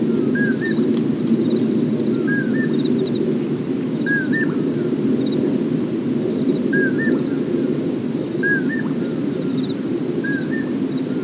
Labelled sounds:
Common Poorwill (Phalaenoptilus nuttallii)
- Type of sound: song
- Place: Angeles Crest Highway mile 40.4, San Gabriel Mountains, Los Angeles County, California, United States
- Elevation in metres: 1400
- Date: 2020-03-06 20:56
- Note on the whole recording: Multiple common poorwill "poor-will, poorwill" calls recorded on an area of montane chapparal on a night with a waxing gibbous Moon, temperature about 9 deg C, and light winds. There were at least three poorwills vocalizing in the area. Equipment: Sony PCM-M10, Sennheiser ME62, and a Telinga 22 inch parabola hand-held. Edits: trimmed and normalized to -3 dB